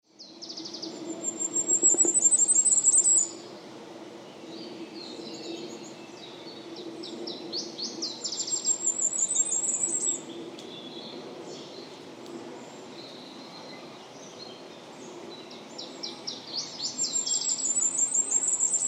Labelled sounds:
Common Firecrest (Regulus ignicapilla)
- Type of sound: song
- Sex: male
- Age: adult
- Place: Xinzo, Brión, A Coruña, Galicia, Spain
- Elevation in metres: 100
- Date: 2022-03-27 11:30